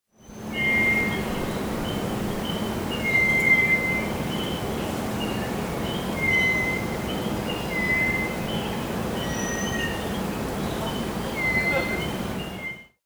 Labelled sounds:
White's Thrush (Zoothera aurea)
- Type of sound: song
- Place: Tianshang Shan Hiking Trail, Tucheng City, Taipei County, Taiwan
- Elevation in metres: 280
- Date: 2010-04-10 05:20